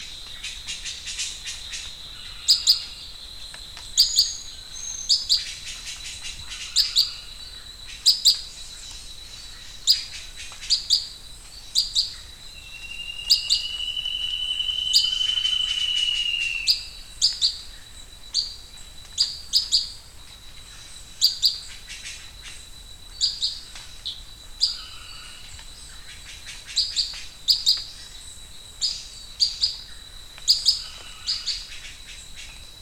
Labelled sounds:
Scaled Antbird (Drymophila squamata)
- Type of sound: call
- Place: Ubatuba - Folha Seca road, Sao Paulo, Brazil
- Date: 2004-07-22 17:30
- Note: ID certainty 90%. (Archiv. tape 321 side A track 22 seq. B)